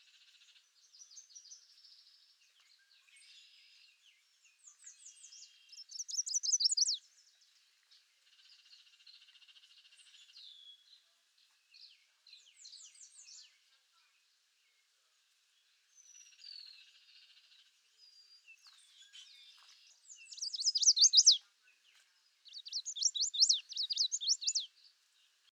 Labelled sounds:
Chestnut-sided Warbler (Setophaga pensylvanica)
- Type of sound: song